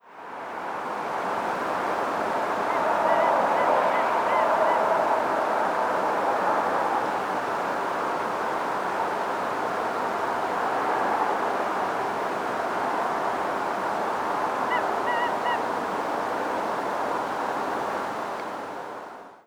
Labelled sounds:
Eurasian Coot (Fulica atra)
- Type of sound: nocturnal flight call
- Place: Tartu, Tartu City, Tartu maakond, Estonia
- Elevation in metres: 70
- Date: 2020-04-05 22:30